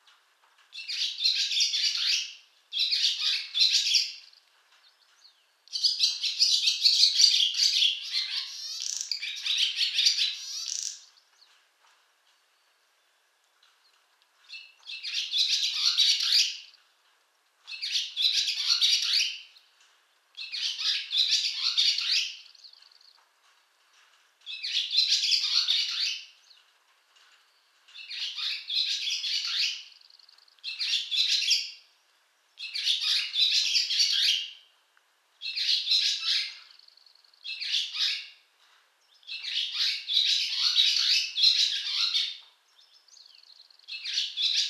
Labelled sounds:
Barn Swallow (Hirundo rustica)
- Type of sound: song